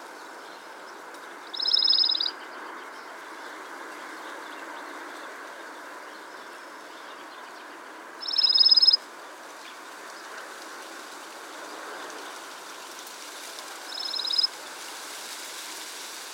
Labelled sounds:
Dark-eyed Junco (Junco hyemalis)
- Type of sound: song